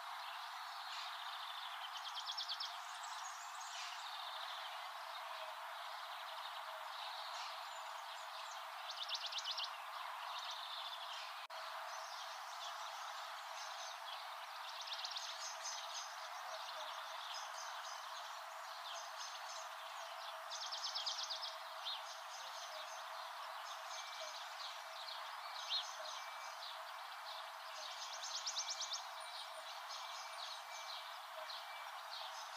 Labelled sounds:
Western Bonelli's Warbler (Phylloscopus bonelli)